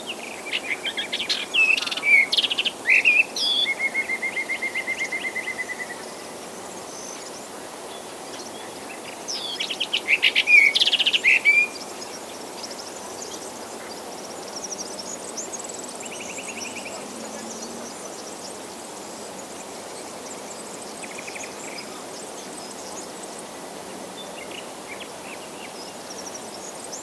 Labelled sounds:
Western Orphean Warbler (Curruca hortensis)
- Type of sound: song